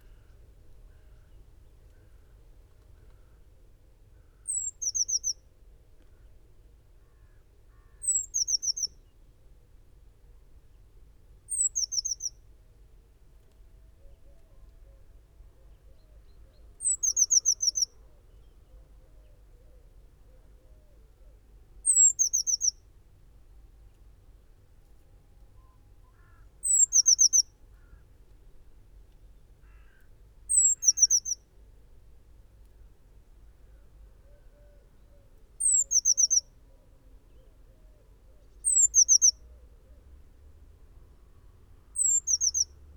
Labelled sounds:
Eurasian Blue Tit (Cyanistes caeruleus)